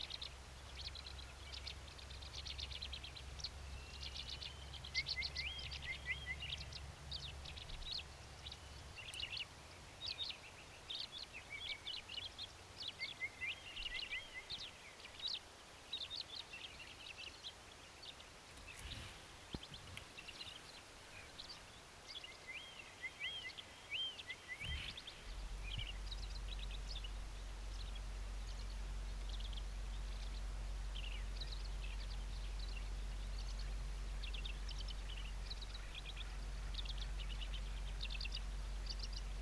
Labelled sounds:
Melodious Lark (Mirafra cheniana)
- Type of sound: song